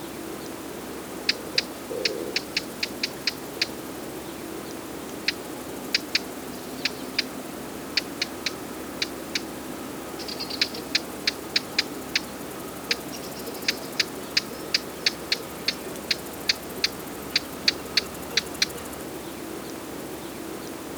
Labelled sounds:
Subalpine Warbler (Sylvia cantillans)
- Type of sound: call
- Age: juvenile
- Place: São Teotónio, Odemira, Beja, Portugal
- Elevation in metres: 110
- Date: 2020-07-22 10:00